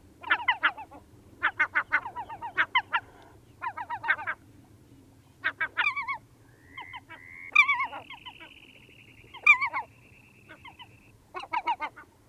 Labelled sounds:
Glaucous Gull (Larus hyperboreus)